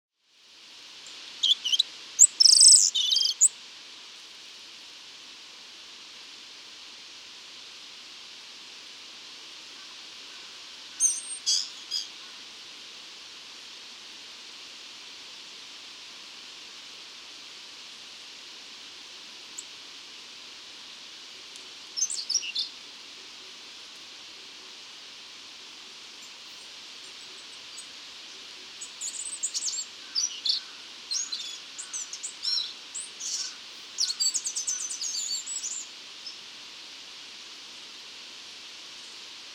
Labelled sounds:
Asian Brown Flycatcher (Muscicapa dauurica)